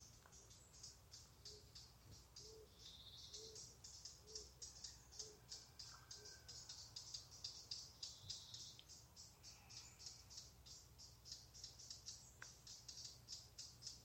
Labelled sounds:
Eurasian Blackcap (Sylvia atricapilla)
- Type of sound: alarm call
- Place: Stockholm, Stockholm Municipality, Stockholms län, Sweden
- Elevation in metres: 20
- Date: 2022-08-09 07:30